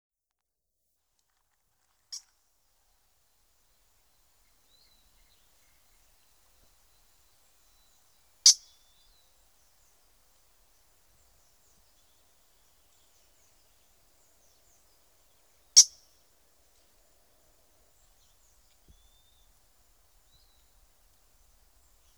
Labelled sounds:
Little Cuckoo (Coccycua minuta)
- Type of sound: call
- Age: adult
- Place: Cantá, Roraima, Brazil
- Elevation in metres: 80
- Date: 2022-01-12 07:40